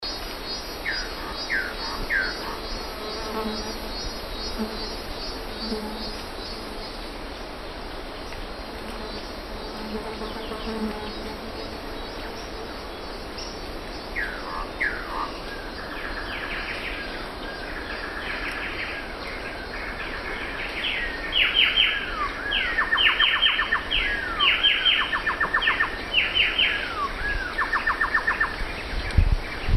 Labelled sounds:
Coraya Wren (Pheugopedius coraya)
- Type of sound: call, song
- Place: Parauapebas, Para, Brazil
- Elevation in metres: 550
- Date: 2011-08-25 10:30